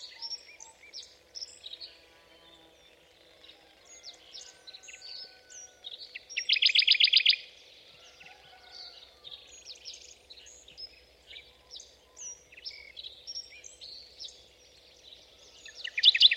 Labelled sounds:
Radde's Warbler (Phylloscopus schwarzi)
- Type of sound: song